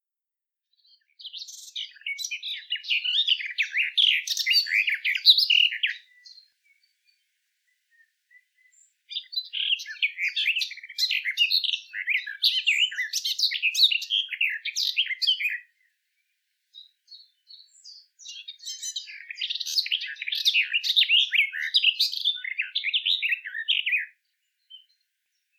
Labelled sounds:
Garden Warbler (Sylvia borin)
- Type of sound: song
- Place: Essen-Fischlaken, Ruhrgebiet, Nordrhein-Westfalen, Germany
- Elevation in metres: 60
- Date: 2016-07-10 12:14